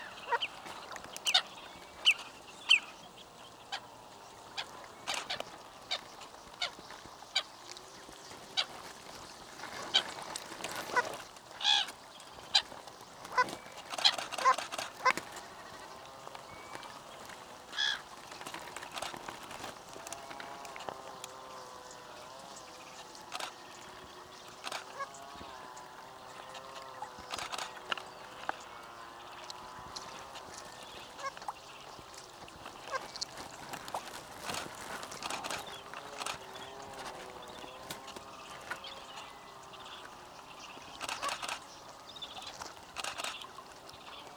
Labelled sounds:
Long-tailed Duck (Clangula hyemalis)
- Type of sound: call
- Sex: female
- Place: Reykhólar, Westfjords Region, Iceland
- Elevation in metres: 10
- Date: 2018-07-19 05:00